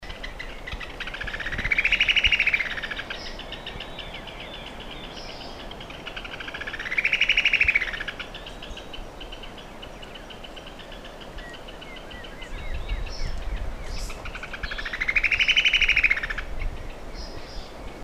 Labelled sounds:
Great Xenops (Megaxenops parnaguae)
- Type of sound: call, song
- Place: Chapada do Araripe (Ceara), Brazil
- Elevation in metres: 440
- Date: 2012-12-01 07:00